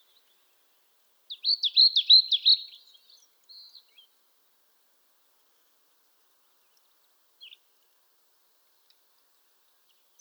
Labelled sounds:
European Pied Flycatcher (Ficedula hypoleuca)
- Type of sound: song